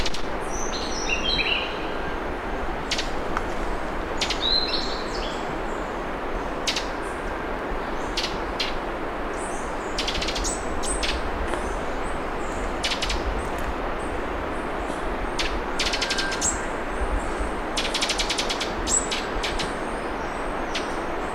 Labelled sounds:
Fulvous-crested Tanager (Tachyphonus surinamus)
- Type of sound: call
- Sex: female
- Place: Caracaraí, Roraima, Brazil
- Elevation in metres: 700
- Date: 2016-02-02 08:00